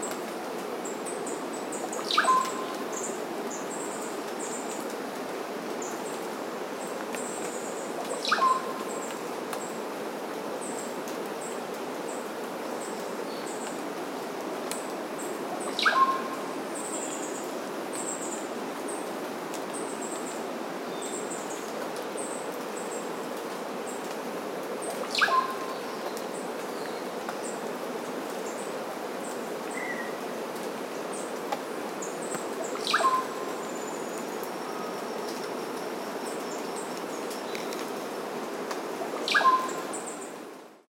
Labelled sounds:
Russet-backed Oropendola (Psarocolius angustifrons)
- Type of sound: call